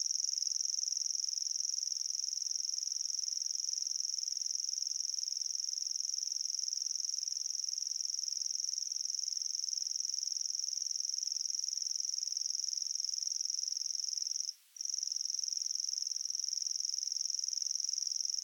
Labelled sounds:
Common Grasshopper Warbler (Locustella naevia)
- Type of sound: song